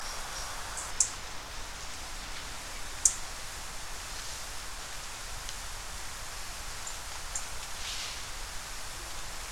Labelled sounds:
Bay-chested Warbling Finch (Castanozoster thoracicus)
- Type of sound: ID certainty 100%. (Archiv. tape 328 side A track 38 seq. A)